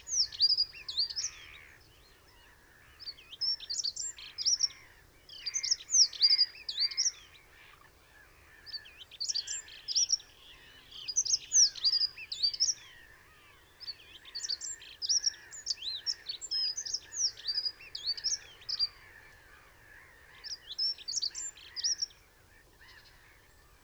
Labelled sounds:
Dunnock (Prunella modularis)
- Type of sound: song